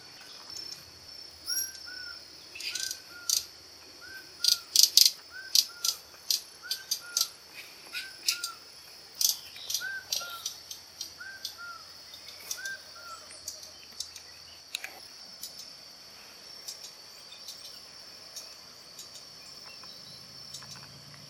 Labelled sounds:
Green Kingfisher (Chloroceryle americana)
- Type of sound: flight call, song
- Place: Taquaral de Goiás, Taquaral de Goiás, Goiás, Brazil
- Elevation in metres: 750
- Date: 2022-03-03 7:11